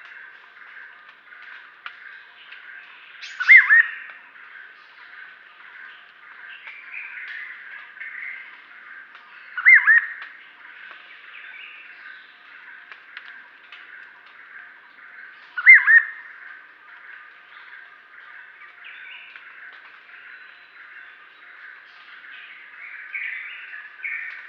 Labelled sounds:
Bar-bellied Pitta (Hydrornis elliotii)
- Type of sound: song